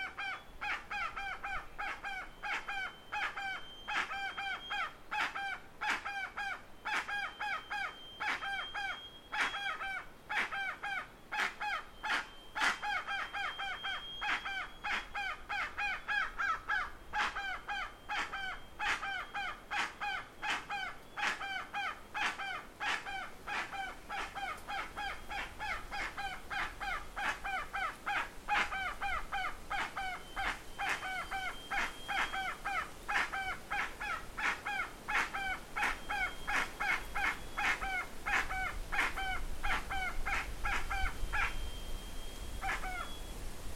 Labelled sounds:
Dusky-legged Guan (Penelope obscura)
- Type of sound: alarm call